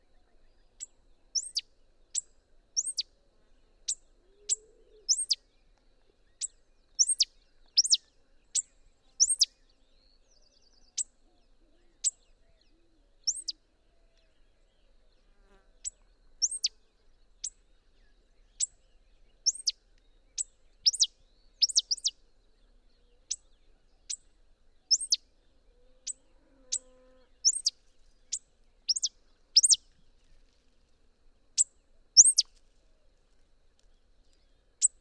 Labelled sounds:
Bridled Sparrow (Peucaea mystacalis)
- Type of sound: call
- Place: Oaxaca, Teotitlan del Valle, Mexico
- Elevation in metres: 1700
- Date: 2015-06-28 09:00
- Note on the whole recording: Wildtronics Bird eating in frut tree and calling